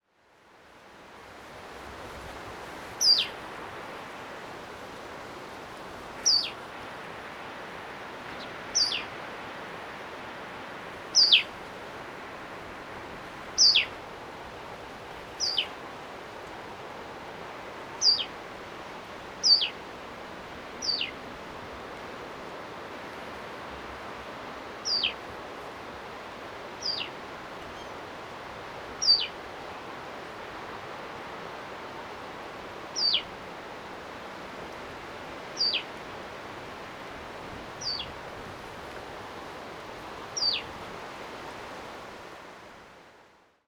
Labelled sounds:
White-browed Laughingthrush (Pterorhinus sannio)
- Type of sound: call
- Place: Fuxian Lake, Yuxi, Yunnan, China
- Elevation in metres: 1700
- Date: 2023-07-11 12:34
- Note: most likely ID